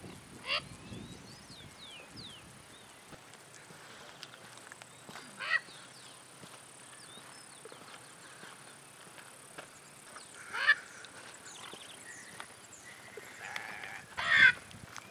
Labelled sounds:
Lear's Macaw (Anodorhynchus leari)
- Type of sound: song
- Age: adult
- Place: Euclides da Cunha, Bahia, Brazil
- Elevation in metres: 550
- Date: 2022-01-09 11:05